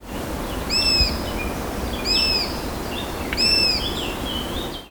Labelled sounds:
Eurasian Sparrowhawk (Accipiter nisus)
- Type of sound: call
- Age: juvenile
- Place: Mantova, Provincia di Mantova, Lombardia, Italy
- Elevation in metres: 20
- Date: 2020-08-15 07:00
- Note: juvenil call from a tree while an adult passes in flight